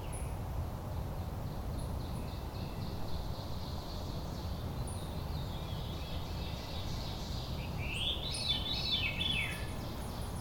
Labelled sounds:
Veery (Catharus fuscescens)